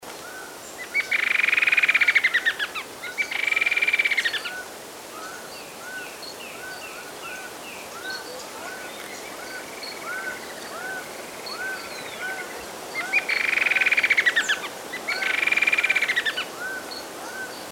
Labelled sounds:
Black-capped Antwren (Herpsilochmus atricapillus)
- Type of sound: song
- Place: Jacobina, BA, Brazil
- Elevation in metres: 750
- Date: 1998-03-02 05:59
- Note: Dry forest - two pairs